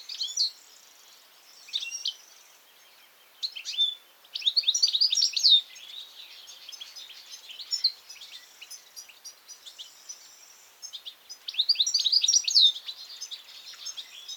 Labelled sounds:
European Goldfinch (Carduelis carduelis)